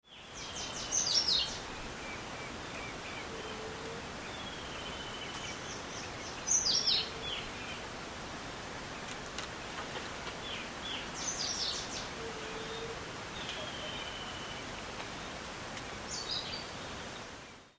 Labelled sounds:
Lesser Greenlet (Hylophilus decurtatus)
- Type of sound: song
- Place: Lamanai Outpost Lodge, Belize
- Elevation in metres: 20
- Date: 2011-03-27